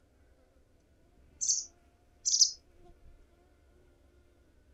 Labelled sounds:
White Wagtail (Motacilla alba)
- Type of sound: call, flight call
- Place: Dhofar Governorate, Oman
- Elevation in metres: 440
- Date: 2018-11-20 08:53